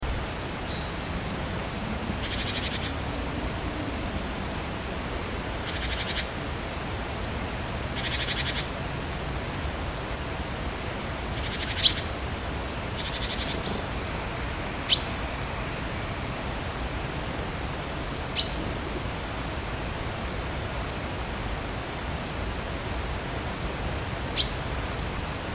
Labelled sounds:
Great Tit (Parus major)
- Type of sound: alarm call, call
- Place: Wilhelmshaven, Niedersachsen, Rüstringer Standpark, Germany
- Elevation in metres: 3
- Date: 2015-02-12 16:48
- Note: different calls by two individuals (couple?), changing quickly positions in a bush